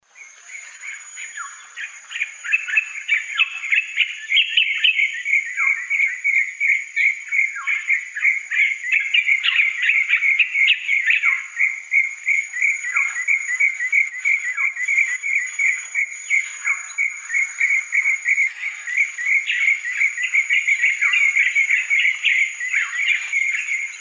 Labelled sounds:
Black-throated Apalis (Apalis jacksoni)
- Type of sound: song
- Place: Mubwindi trail, Ruhija, Bwindi Impenetrable Forest, Uganda
- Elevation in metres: 2200
- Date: 2015-02-27 10:43